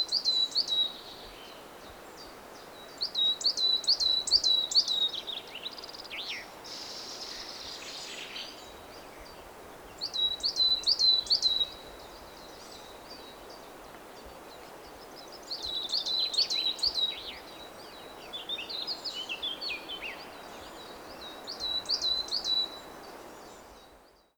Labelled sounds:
Coal Tit (Periparus ater)
- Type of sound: song